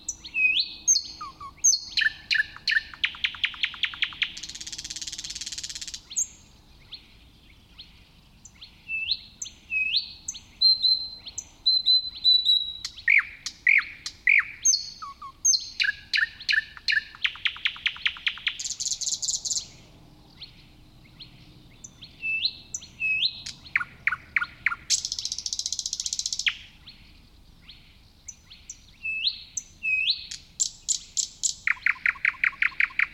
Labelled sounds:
Thrush Nightingale (Luscinia luscinia)
- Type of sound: song